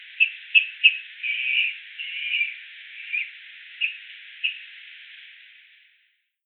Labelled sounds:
Water Rail (Rallus aquaticus)
- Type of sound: nocturnal flight call
- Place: tuin Guus, Laplacestraat Amsterdam, Netherlands
- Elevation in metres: 0
- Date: 2020-05-26 02:00